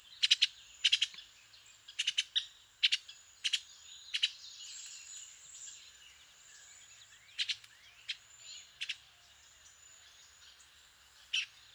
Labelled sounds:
Orchard Oriole (Icterus spurius)
- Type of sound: call
- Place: MEX, Oax, oaxaca Jardin Botanico, Mexico
- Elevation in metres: 1600
- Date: 2021-03-28 07:00